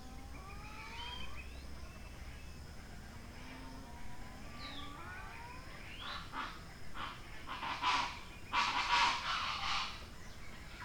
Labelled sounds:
Chaco Chachalaca (Ortalis canicollis)
- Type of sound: call